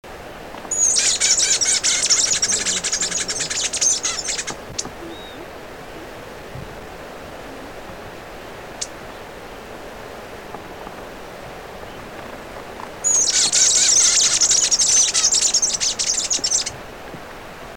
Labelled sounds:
Black-capped Warbling Finch (Microspingus melanoleucus)
- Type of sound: Chatters Calls
- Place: Chuquisaca: Cerro Palmarcito 2300 -, Bolivia
- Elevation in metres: 2400
- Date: 1995-03-15